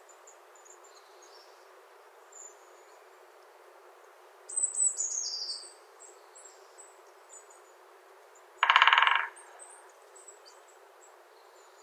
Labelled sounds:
Great Spotted Woodpecker (Dendrocopos major)
- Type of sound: drumming